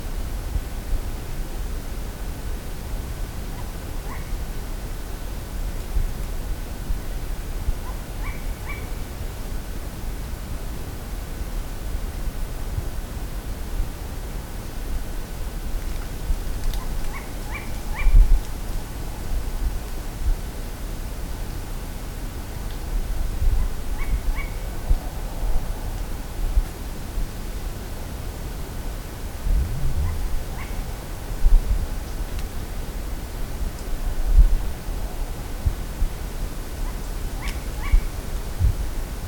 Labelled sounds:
Tawny Owl (Strix aluco)
- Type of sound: alarm call